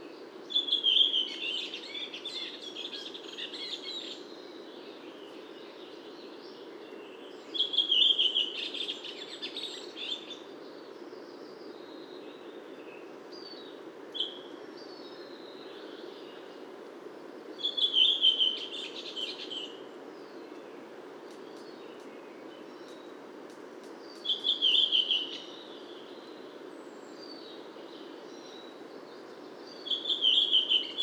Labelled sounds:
Redwing (Turdus iliacus)
- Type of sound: song
- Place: Baggböle, Umeå, Västerbottens län, Sweden
- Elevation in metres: 10
- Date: 2018-05-31 09:30